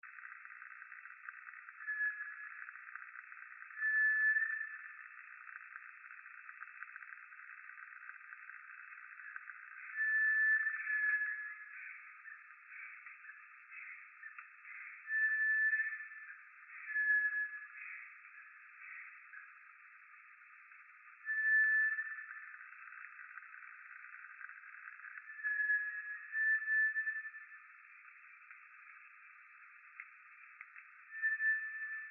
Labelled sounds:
Cinereous Tinamou (Crypturellus cinereus)
- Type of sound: duet, song
- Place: Ome Ecological Station, Purite River, Amazonas dep. 70 Km N of Leticia, Colombia
- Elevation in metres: 110
- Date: 2009-08-05 05:40
- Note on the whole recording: Duet